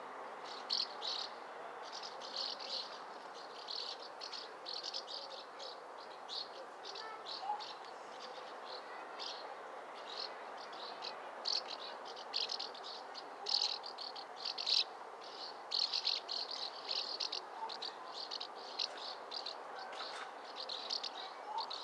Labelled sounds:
Common House Martin (Delichon urbicum)
- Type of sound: flight call